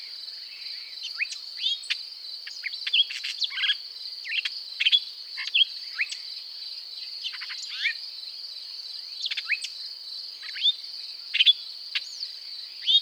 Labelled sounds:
Hooded Oriole (Icterus cucullatus)
- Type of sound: dawn song